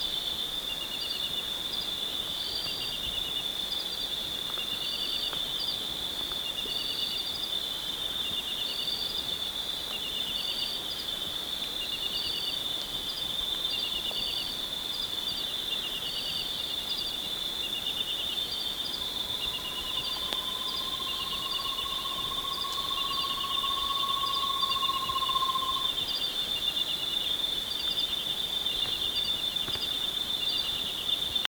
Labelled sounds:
Buff-fronted Owl (Aegolius harrisii)
- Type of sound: song